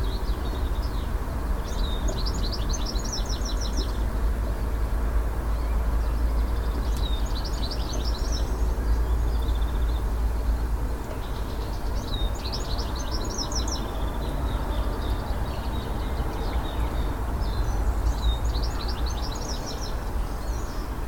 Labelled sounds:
European Goldfinch (Carduelis carduelis)
- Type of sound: song